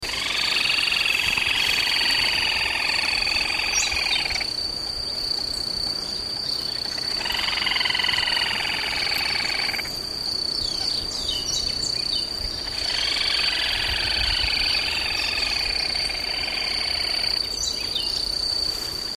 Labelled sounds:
Rusty-flanked Crake (Laterallus levraudi)
- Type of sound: song
- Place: Parque Nacional Yacambú, Lara, Venezuela
- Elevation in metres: 1600
- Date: 2011-07-02 18:00
- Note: A pair appeared in the grass, in the border of a lagoon